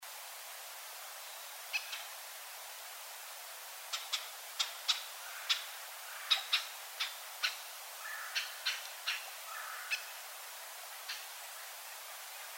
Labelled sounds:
Red-bellied Woodpecker (Melanerpes carolinus)
- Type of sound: call
- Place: Bald Mountain Park, North RA, Oakland County, MI, United States
- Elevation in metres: 280
- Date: 2016-04-05 10:00